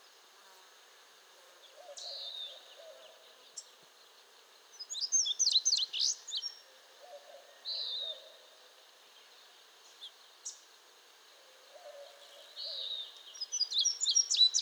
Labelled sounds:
Indigo Bunting (Passerina cyanea)
- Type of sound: song